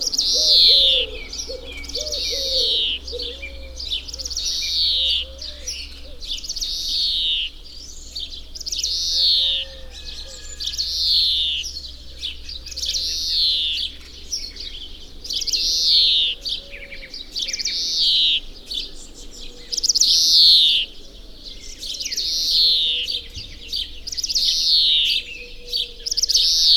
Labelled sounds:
European Greenfinch (Chloris chloris)
- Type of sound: call
- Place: Ryedale District (near Helperthorpe), North Yorkshire, England, United Kingdom
- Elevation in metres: 80
- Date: 2011-07-10 04:47